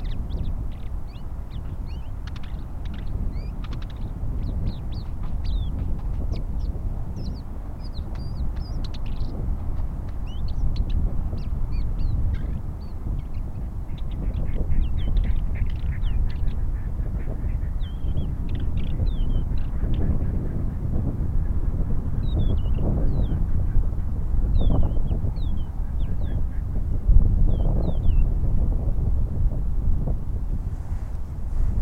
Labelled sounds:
Desert Wheatear (Oenanthe deserti)
- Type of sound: song